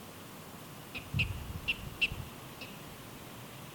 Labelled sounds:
Water Rail (Rallus aquaticus)
- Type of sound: nocturnal flight call
- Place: Great Britain (near Epsom), Surrey, England, United Kingdom
- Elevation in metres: 60
- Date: 2020-06-09 23:55
- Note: Some distance from suitable habitat